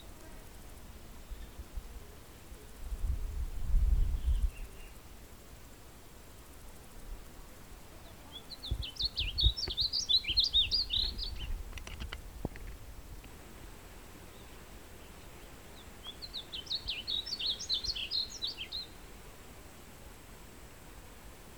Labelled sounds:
Warbling Vireo (Vireo gilvus)
- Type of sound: song